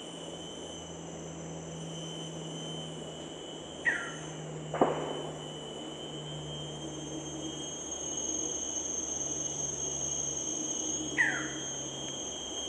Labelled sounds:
Greater Racket-tailed Drongo (Dicrurus paradiseus)